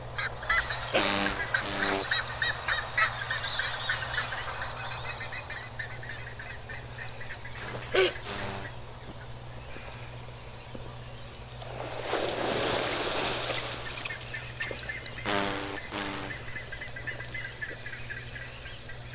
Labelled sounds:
Yellow-browed Sparrow (Ammodramus aurifrons)
- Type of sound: song
- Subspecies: apurensis
- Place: Apure, Hato el Cedral, Venezuela
- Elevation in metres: 80
- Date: 1992-11-01
- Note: Grunting of Capybara in background